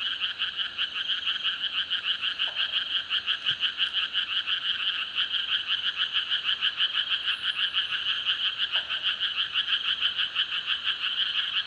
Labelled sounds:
Broad-palmed Frog (Litoria latopalmata)
- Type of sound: advertisement call